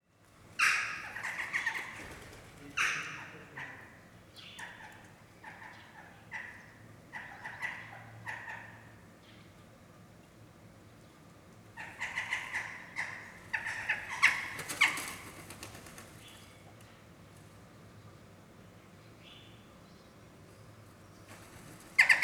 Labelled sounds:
Western Jackdaw (Coloeus monedula)
- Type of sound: call
- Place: Cordes-sur-Ciel, Tarn, Occitanie, France
- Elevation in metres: 280
- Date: 2021-04-21 19:00